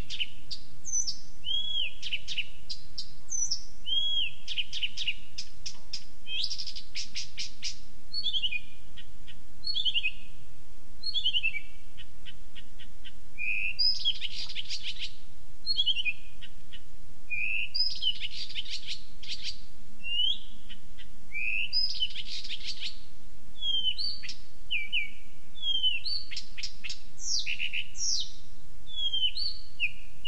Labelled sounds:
Blyth's Reed Warbler (Acrocephalus dumetorum)
- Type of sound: song